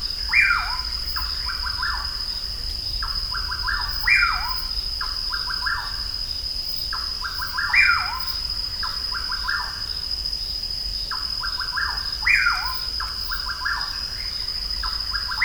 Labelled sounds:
Pauraque (Nyctidromus albicollis)
- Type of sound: song